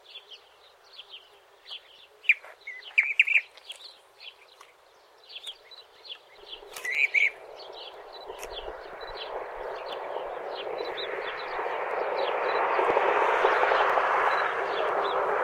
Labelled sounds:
Blue-cheeked Bee-eater (Merops persicus)
- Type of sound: call
- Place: Draa valley, Morocco
- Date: 2013-03-16 16:20